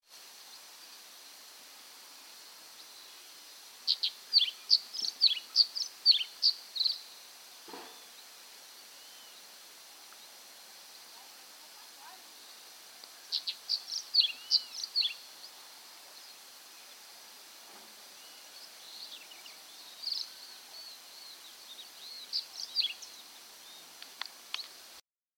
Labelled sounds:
Brown-chested Martin (Progne tapera)
- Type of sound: song
- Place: Belo Oriente, Minas Gerais, Brazil
- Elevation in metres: 260
- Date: 2013-08-07 11:00